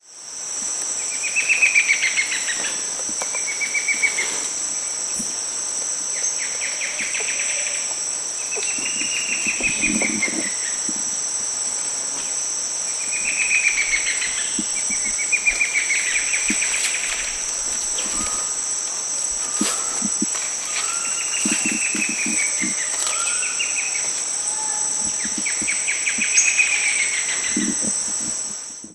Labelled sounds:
Todd's Antwren (Herpsilochmus stictocephalus)
- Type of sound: song
- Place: Montsinéry, sentier du bagne des Annamites, French Guiana
- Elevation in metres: 20
- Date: 2019-08-09 09:00